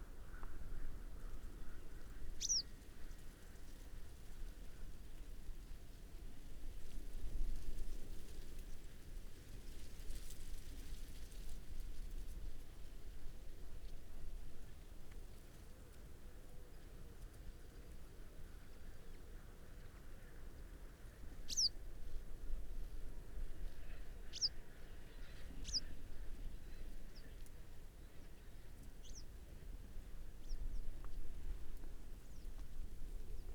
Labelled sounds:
Western Yellow Wagtail (Motacilla flava)